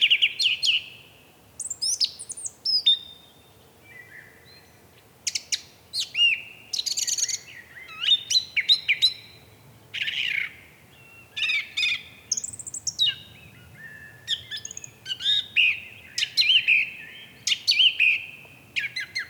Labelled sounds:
Song Thrush (Turdus philomelos)
- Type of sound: song